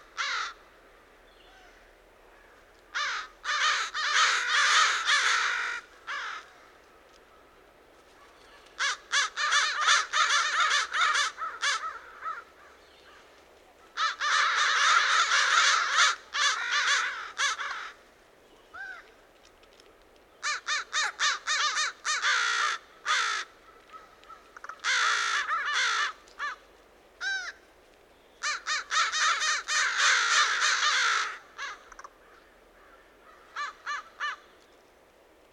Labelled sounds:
American Crow (Corvus brachyrhynchos)
- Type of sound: call